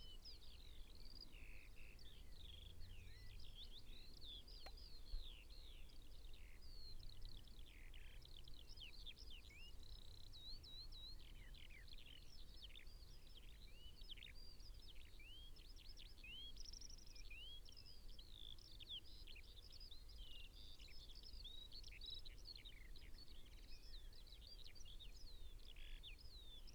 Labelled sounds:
Eurasian Skylark (Alauda arvensis)
- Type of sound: song